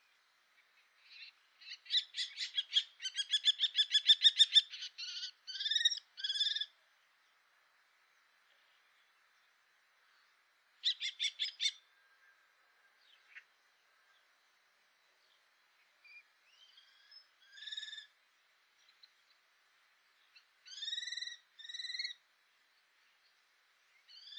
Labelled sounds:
Common Kestrel (Falco tinnunculus)